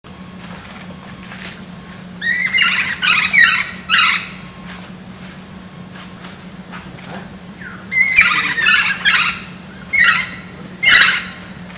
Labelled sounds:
Great Slaty Woodpecker (Mulleripicus pulverulentus)
- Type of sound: song
- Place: Kaptai National Park, Kaptai, Rangamati., রাঙামাটি জেলা, চট্টগ্রাম বিভাগ, Bangladesh
- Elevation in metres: 500
- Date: 2018-08-10 11:30